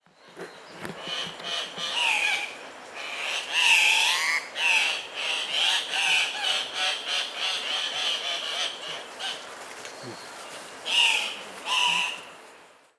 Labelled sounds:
Andean Cock-of-the-rock (Rupicola peruvianus)
- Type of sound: song
- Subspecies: sanguinolentus
- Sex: male
- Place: Distrito Metropolitano de Quito, Pichincha, Paz de las aves, Ecuador
- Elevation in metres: 1900
- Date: 2013-11-09 06:00